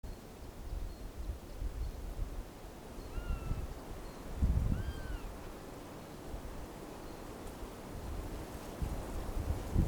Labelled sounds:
Long-legged Buzzard (Buteo rufinus)
- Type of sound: call
- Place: Nizhnii Baskunchak, Akhtubinsky District, Astrakhanskaya oblast', Russian Federation
- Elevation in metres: -20
- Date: 2021-09-26 08:00